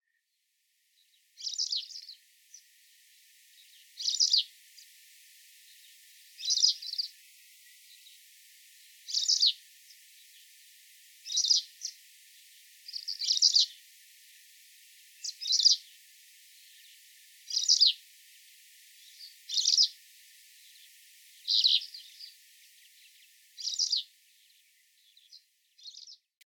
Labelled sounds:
Yellow Canary (Crithagra flaviventris)
- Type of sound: song
- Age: adult
- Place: Ditsobotla Local Municipality (near Dupperspos), Ngaka Modiri Molema, North West, South Africa
- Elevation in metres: 1500
- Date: 2021-06-24 06:00
- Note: Calling from thorn trees in the dark